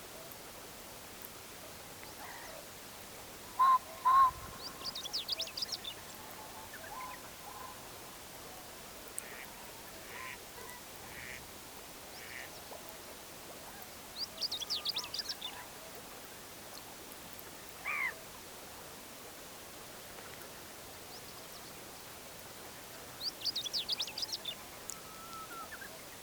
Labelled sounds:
Chestnut-eared Bunting (Emberiza fucata)
- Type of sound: song